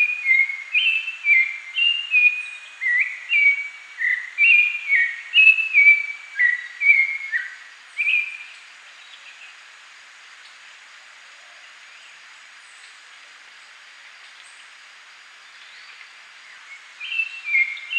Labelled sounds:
Hauxwell's Thrush (Turdus hauxwelli)
- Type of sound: song